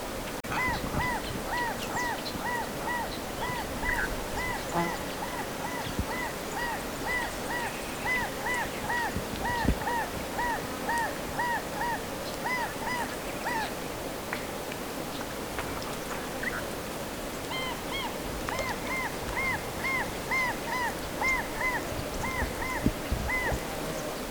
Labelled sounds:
African Jacana (Actophilornis africanus)
- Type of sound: call
- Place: Kilombero river (sailing on the river), near Ifakara bridge, Ulanga, Morogoro Region, Tanzania
- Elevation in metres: 245
- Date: 2019-06-29 13:59